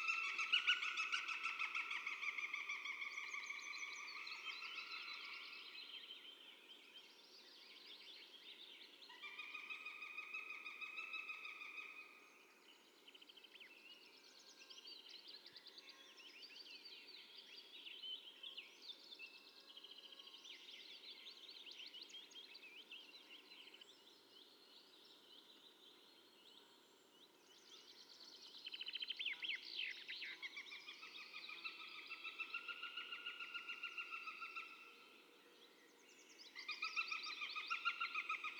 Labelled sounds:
Northern Goshawk (Accipiter gentilis)
- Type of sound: call